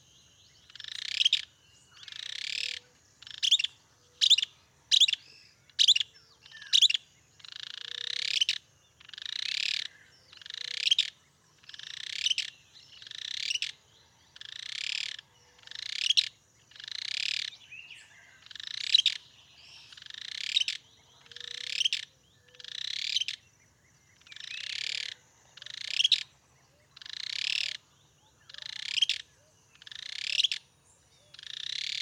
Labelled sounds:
Tawny-crowned Pygmy Tyrant (Euscarthmus meloryphus)
- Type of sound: song